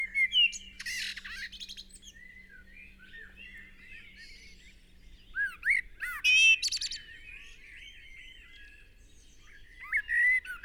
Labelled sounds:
Common Blackbird (Turdus merula)
- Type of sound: song
- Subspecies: merula
- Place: Ryedale District, (near Helperthorpe), North Yorkshire, England, United Kingdom
- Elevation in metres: 80
- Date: 2019-04-02 06:01